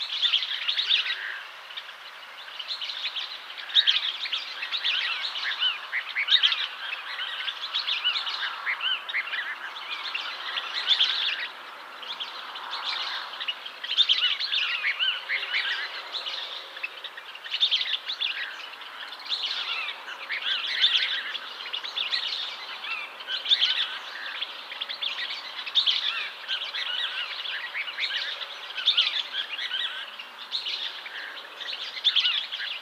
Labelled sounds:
Cassin's Kingbird (Tyrannus vociferans)
- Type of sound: dawn song